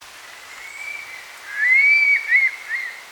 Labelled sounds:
Philippine Serpent Eagle (Spilornis holospilus)
- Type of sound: call
- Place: Subic Bay, Bataan, Central Luzon, Philippines
- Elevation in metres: 160
- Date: 2013-02-28 10:30